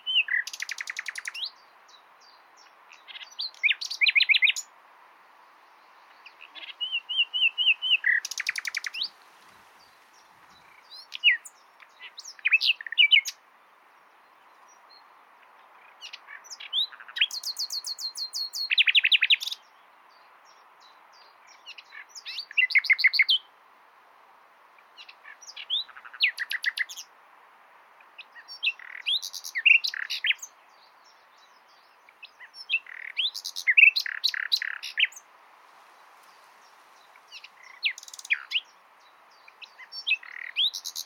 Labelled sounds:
Common Nightingale (Luscinia megarhynchos)
- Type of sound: song